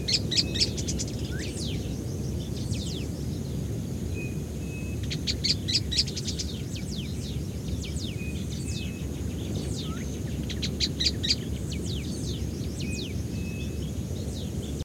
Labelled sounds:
Necklaced Spinetail (Synallaxis stictothorax)
- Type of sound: song